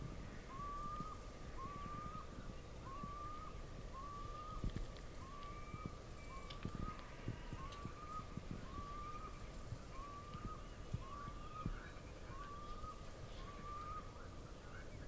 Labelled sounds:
Little Owl (Athene noctua)
- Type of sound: song
- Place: Saint-Vougay, Finistère, Bretagne, France
- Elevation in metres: 90
- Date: 2019-06-18 22:30